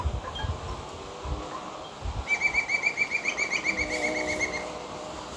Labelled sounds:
Iberian Green Woodpecker (Picus sharpei)
- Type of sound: call
- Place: São Luís, Odemira, Beja, Portugal
- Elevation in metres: 150
- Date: 2023-02-14 14:00